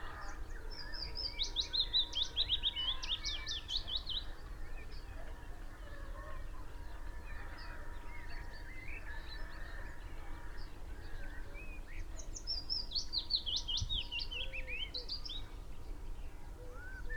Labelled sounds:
Willow Warbler (Phylloscopus trochilus)
- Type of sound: song